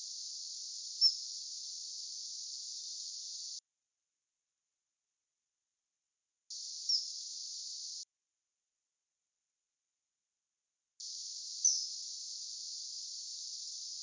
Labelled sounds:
Common Kingfisher (Alcedo atthis)
- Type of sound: call